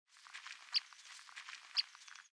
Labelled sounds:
Little Bee-eater (Merops pusillus)
- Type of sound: call
- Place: Awash National Park, Ethiopia
- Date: 2015-12-05 17:00